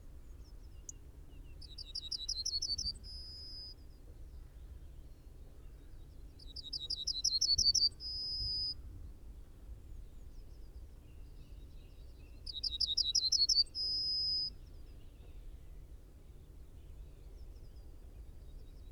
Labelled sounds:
Yellowhammer (Emberiza citrinella)